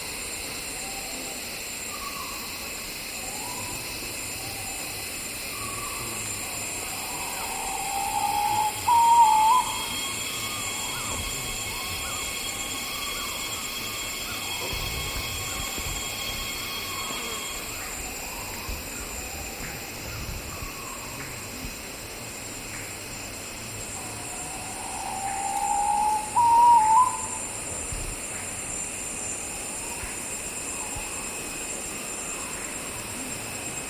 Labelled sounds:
Papuan Pitta (Erythropitta macklotii)
- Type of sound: song